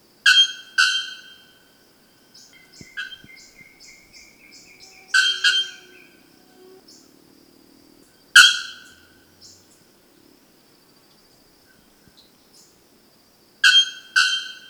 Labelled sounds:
Bare-throated Bellbird (Procnias nudicollis)